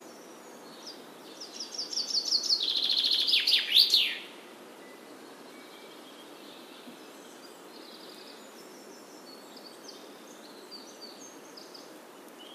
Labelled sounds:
Common Chaffinch (Fringilla coelebs)
- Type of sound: song
- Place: Siebentischwald, Augsburg, Bavarian Swabia, Bavaria, Germany
- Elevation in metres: 500
- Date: 2014-05-21 09:30